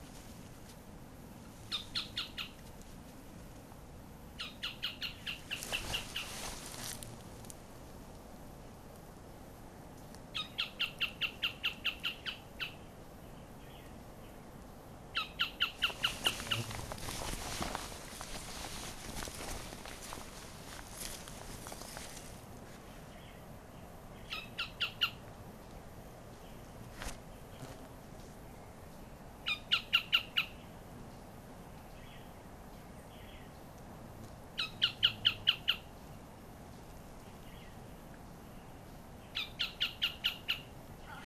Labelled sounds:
Bolivian Tapaculo (Scytalopus bolivianus)
- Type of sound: song